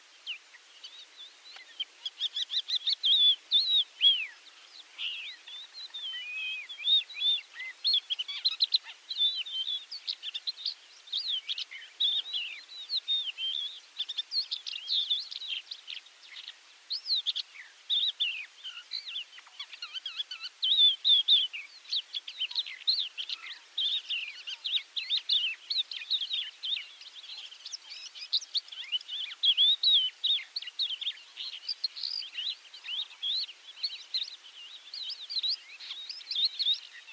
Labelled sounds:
Crested Lark (Galerida cristata)